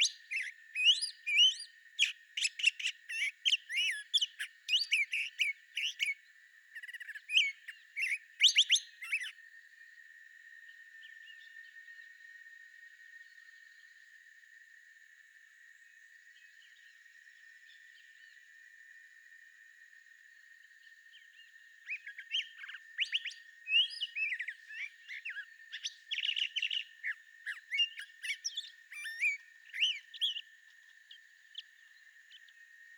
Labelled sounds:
Curve-billed Thrasher (Toxostoma curvirostre)
- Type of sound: song